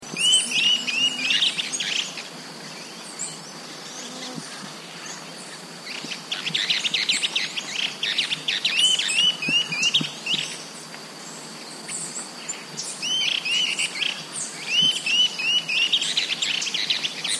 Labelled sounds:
Yungas Tyrannulet (Phyllomyias weedeni)
- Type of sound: call
- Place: Cerro Asunta Pata, La Paz, Bolivia
- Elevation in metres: 850
- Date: 1997-02-06 08:48
- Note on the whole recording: Three birds together in upper canopy and at least one more bird calling nearby. After playback. At 1150 m